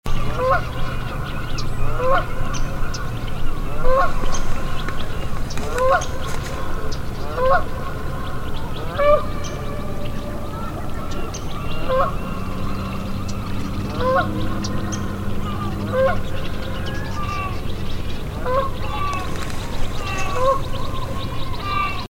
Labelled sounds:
Canada Goose (Branta canadensis)
- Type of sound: call
- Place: Rocky Point Bird Observatory, Metchosin, Vancouver Island, BC, Canada
- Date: 2012-09-14 07:19